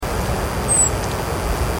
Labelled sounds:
Great Inca Finch (Incaspiza pulchra)
- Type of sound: call
- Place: San Antonio de Chaclla, Huarochirí, Gobierno Regional de Lima, Peru
- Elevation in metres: 2000
- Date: 2017-07-17 13:16